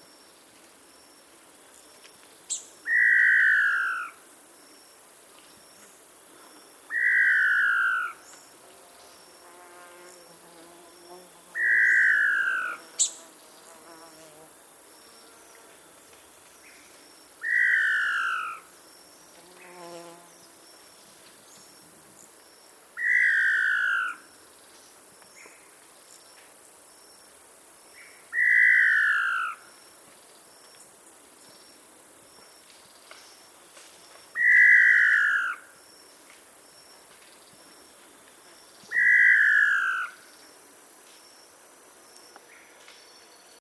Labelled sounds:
Giant Antshrike (Batara cinerea)
- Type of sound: call